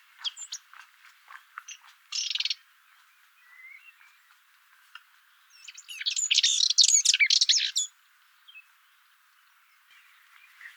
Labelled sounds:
Moltoni's Warbler (Curruca subalpina)
- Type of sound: call, song
- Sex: male
- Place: Isola del Giglio (near Giglio Castello), Provincia di Grosseto, Toscana, Italy
- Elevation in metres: 400
- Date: 2017-05-17 17:00